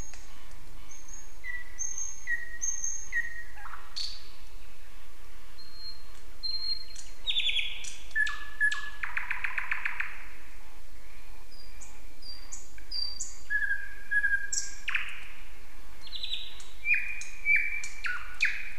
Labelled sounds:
Thrush Nightingale (Luscinia luscinia)
- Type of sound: song